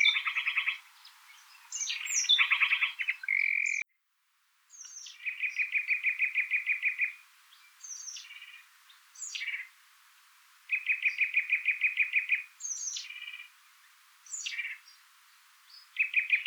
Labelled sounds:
Ashy Tit (Melaniparus cinerascens)